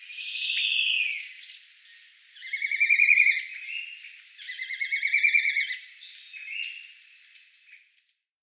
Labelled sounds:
Spotted Woodcreeper (Xiphorhynchus erythropygius)
- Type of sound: song
- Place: Mindo, Pichincha, Ecuador
- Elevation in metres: 1200
- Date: 2015-02-04 08:30